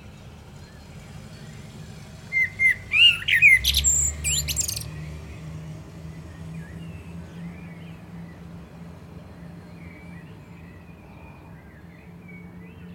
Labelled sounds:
Common Blackbird (Turdus merula)
- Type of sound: song